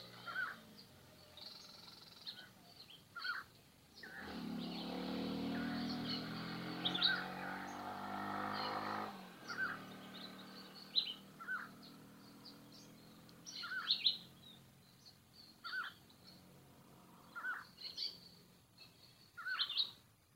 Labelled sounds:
Black-backed Antshrike (Thamnophilus melanonotus)
- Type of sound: song